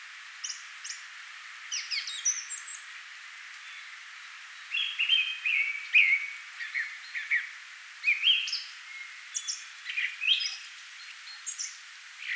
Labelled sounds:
Song Thrush (Turdus philomelos)
- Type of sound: song